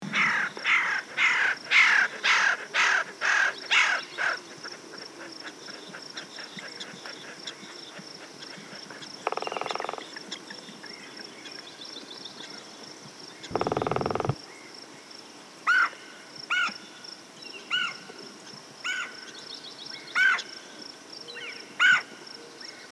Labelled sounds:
Red-headed Woodpecker (Melanerpes erythrocephalus)
- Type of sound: call
- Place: Four Mile Draw Rd, Custer State Park, South Dakota, United States
- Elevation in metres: 1400
- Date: 2015-06-25 11:00
- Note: Interaction calls from a pair of red-headed woodpeckers. This recording includes the individual from XC254600. After that recording another bird flew into the tree and there was some commotion. Eventually both birds flew off. This area appears to have suffered a fire in recent years since all the trees in this area were dead trunks. As a result, this area held a large number of woodpeckers, including hairy, lewis's, red-headed, and northern flicker